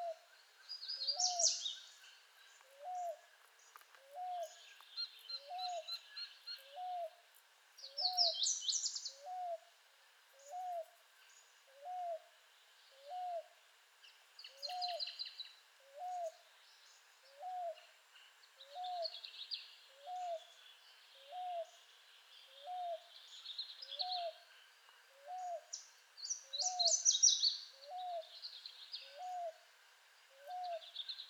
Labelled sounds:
Common Ground Dove (Columbina passerina)
- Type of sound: song